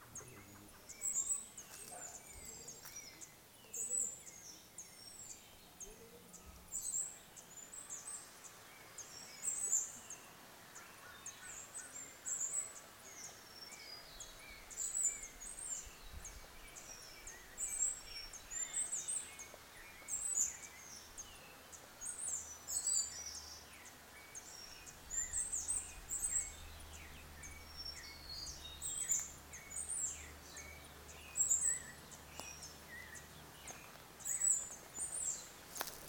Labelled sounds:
Wrenthrush (Zeledonia coronata)
- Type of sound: masl approx song